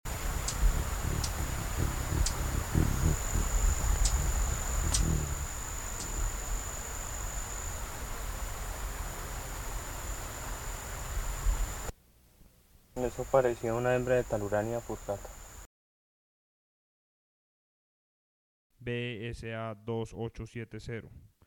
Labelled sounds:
Fork-tailed Woodnymph (Thalurania furcata)
- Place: PNN Chiribiquete, cuñaré, Colombia
- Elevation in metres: 350
- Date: 2000-01-11